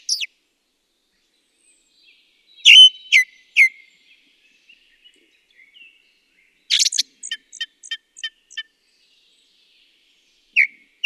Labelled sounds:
Ring Ouzel (Turdus torquatus)
- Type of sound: song